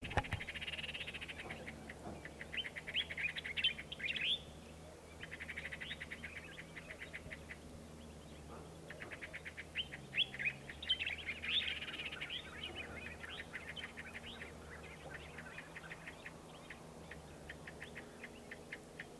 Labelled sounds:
Black-crowned Tchagra (Tchagra senegalus)
- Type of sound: call
- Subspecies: senegalus
- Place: Tanene, Dubréka Prefecture, Kindia, Guinea
- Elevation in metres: 20
- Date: 2022-02-19 08:30